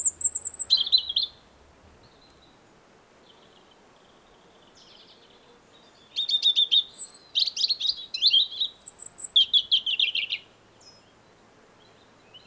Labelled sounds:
European Robin (Erithacus rubecula)
- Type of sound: song